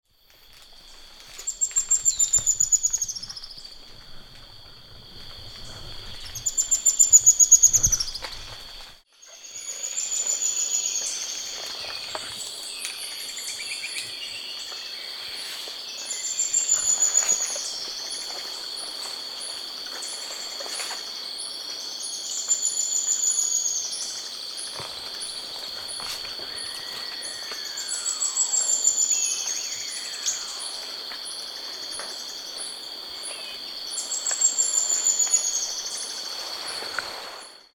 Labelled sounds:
Ash-browed Spinetail (Cranioleuca curtata)
- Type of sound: call
- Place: Colombia RNA Reinita Cielo Azul, San Vicente de Chucuri, Santander, Colombia
- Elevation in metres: 1700
- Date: 2010-01-24 8:00